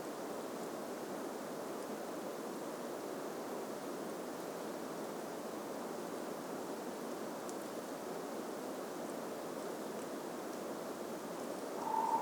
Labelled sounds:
Tawny Owl (Strix aluco)
- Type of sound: song